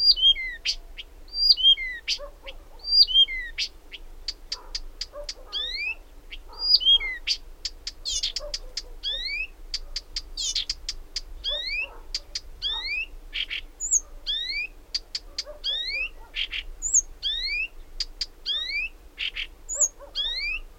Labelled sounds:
Blyth's Reed Warbler (Acrocephalus dumetorum)
- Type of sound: song